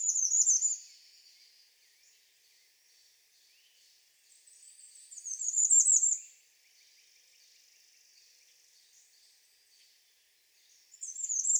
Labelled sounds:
Bay-breasted Warbler (Setophaga castanea)
- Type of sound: song